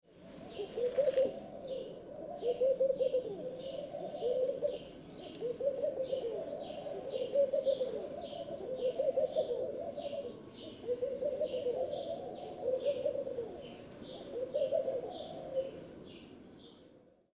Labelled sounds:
Laughing Dove (Spilopelia senegalensis)
- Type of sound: song
- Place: Shiraz, Fars Province, Iran
- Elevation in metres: 1500
- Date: 2017-04-07 07:33